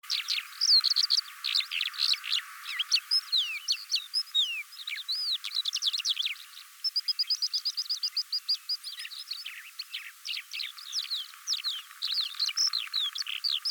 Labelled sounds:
White-winged Lark (Alauda leucoptera)
- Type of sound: song
- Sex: male
- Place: Yrgyz District, Aktobe, Kazakhstan
- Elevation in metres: 120
- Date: 2014-05-17 06:00